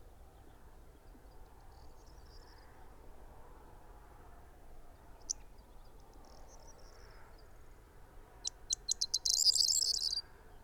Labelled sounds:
Corn Bunting (Emberiza calandra)